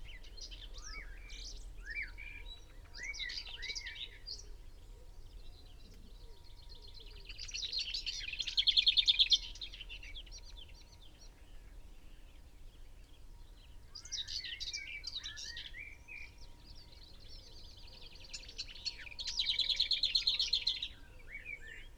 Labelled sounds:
Lesser Whitethroat (Curruca curruca)
- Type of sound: song